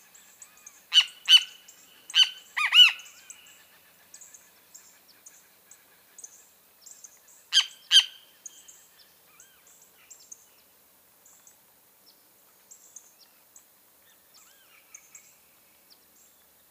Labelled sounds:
Great Kiskadee (Pitangus sulphuratus)
- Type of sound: call